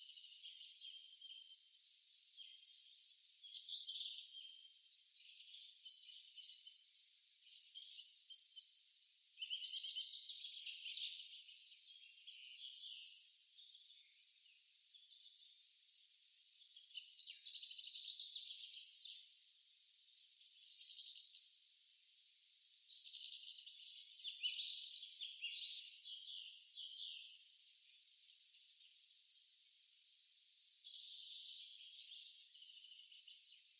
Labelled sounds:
Short-toed Treecreeper (Certhia brachydactyla)